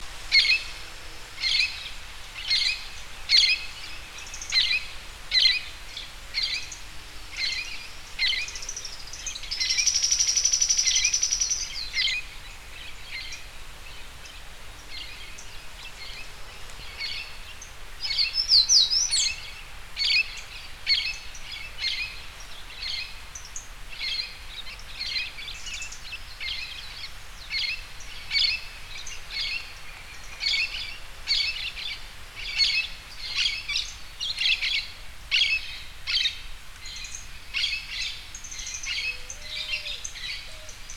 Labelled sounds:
Pileated Parrot (Pionopsitta pileata)
- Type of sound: call
- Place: Sao Francisco de Paula, Rio Grande do Sul, Brazil
- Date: 2005-08-05 07:45
- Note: ID certainty 90%. (Archiv. tape 380 side B track 18 seq. A)